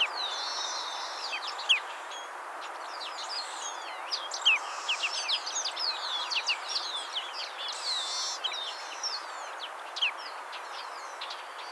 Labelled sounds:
Lesser Yellowlegs (Tringa flavipes)